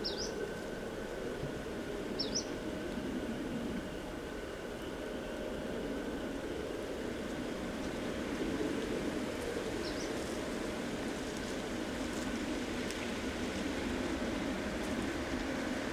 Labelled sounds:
Hume's Leaf Warbler (Phylloscopus humei)
- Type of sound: call